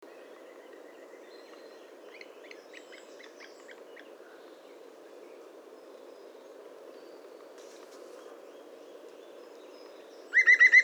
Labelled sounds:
Iberian Green Woodpecker (Picus sharpei)
- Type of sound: song
- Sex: male
- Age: adult
- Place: Argelès-sur-Mer, Pyrénées-Orientales, Occitanie, France
- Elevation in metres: 850
- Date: 2020-03-04 10:30